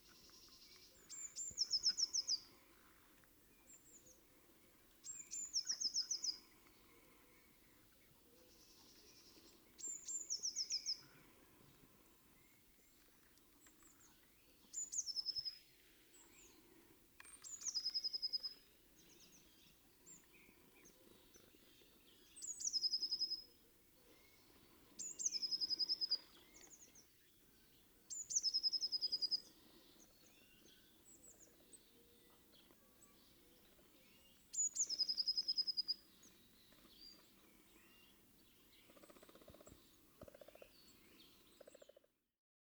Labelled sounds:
Eurasian Blue Tit (Cyanistes caeruleus)
- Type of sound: song